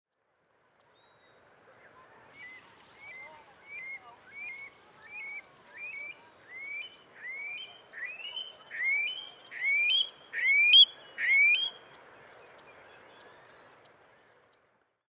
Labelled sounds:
White-throated Rail (Dryolimnas cuvieri)
- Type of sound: song
- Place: La Mangrove, Toliara, Madagascar
- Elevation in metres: 0
- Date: 2015-11-07 17:39